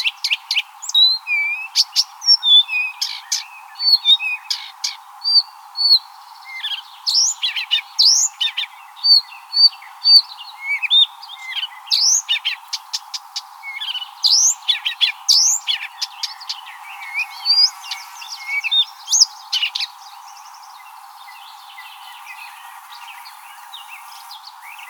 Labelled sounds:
Blyth's Reed Warbler (Acrocephalus dumetorum)
- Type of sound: song